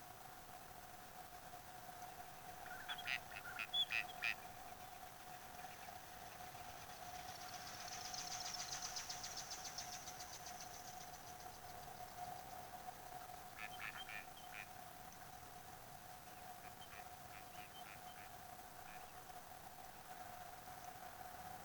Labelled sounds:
Gadwall (Mareca strepera)
- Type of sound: call, flight call
- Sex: male
- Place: Tacumshin Lake (East End), County Wexford, Ireland
- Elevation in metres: 0
- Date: 2023-12-03 02:00
- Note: Nocturnal. Flock passing